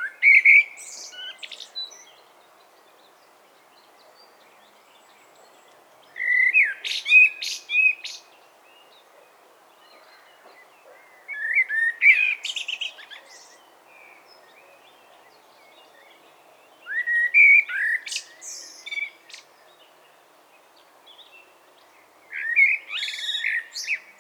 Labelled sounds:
Common Blackbird (Turdus merula)
- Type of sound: song